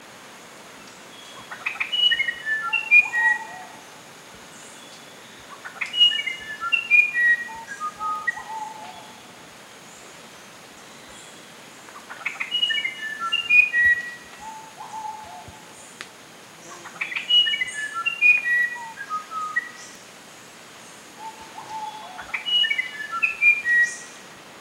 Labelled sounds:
Musician Wren (Cyphorhinus arada)
- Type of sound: song
- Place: Rio Grande area, Bolivar, Venezuela
- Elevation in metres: 100
- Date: 2002-07-23 10:00
- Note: ID certainty 100%. (Archiv. tape 151 side B track 10 seq. A)